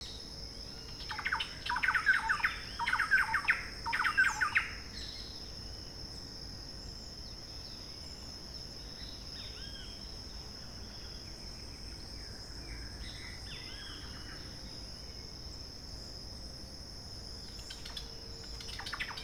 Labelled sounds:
Thrush-like Wren (Campylorhynchus turdinus)
- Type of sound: call, duet, song
- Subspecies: unicolor
- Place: Puerto Iguazú, Misiones, Argentina
- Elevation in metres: 160
- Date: 2022-12-08 06:22